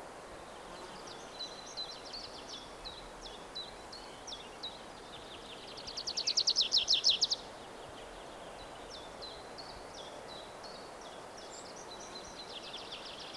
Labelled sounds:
Tree Pipit (Anthus trivialis)
- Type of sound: song